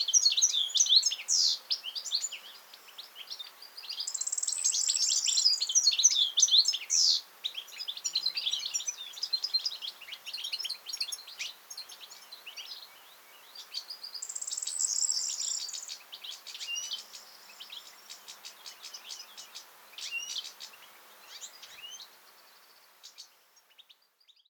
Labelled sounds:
European Goldfinch (Carduelis carduelis)